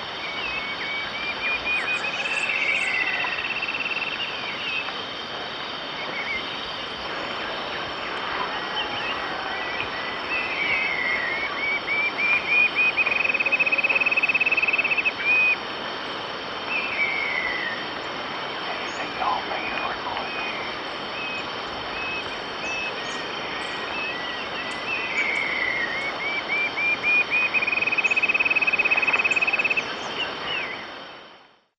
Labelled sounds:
Coppery-chested Jacamar (Galbula pastazae)